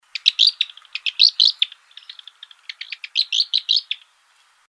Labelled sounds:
Tawny-crowned Pygmy Tyrant (Euscarthmus meloryphus)
- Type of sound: call
- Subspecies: fulviceps
- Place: San Marcos, Peru
- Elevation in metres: 2400
- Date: 2010-12-17